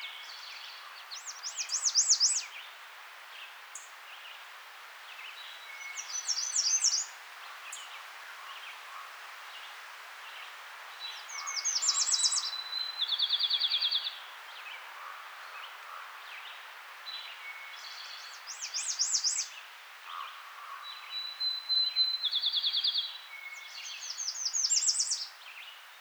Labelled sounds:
American Redstart (Setophaga ruticilla)
- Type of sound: song
- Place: Bramble Hill Preserve Blue Grass, Highland County, Virginia, United States
- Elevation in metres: 1000
- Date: 2023-05-27 13:32